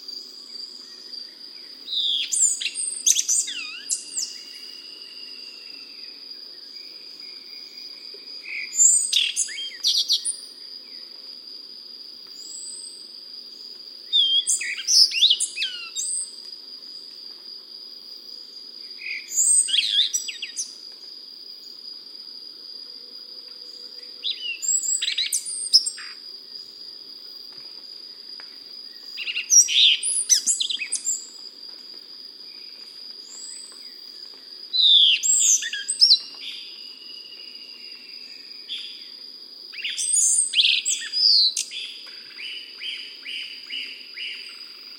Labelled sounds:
Rufous-brown Solitaire (Cichlopsis leucogenys)
- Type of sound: song